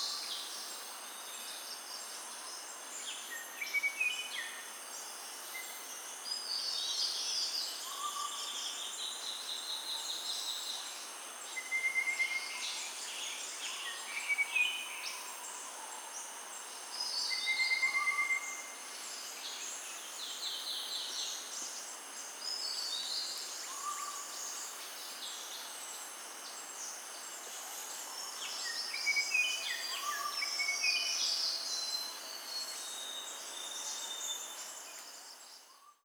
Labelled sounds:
Spotted Fantail (Rhipidura perlata)
- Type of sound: song